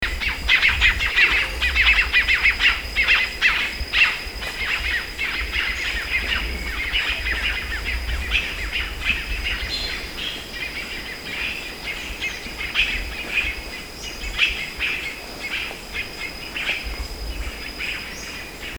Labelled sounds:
Scarlet-throated Tanager (Compsothraupis loricata)
- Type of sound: song
- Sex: female, male
- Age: adult
- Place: Januária, Minas Gerais, Brazil
- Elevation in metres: 650
- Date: 2022-03-01 06:30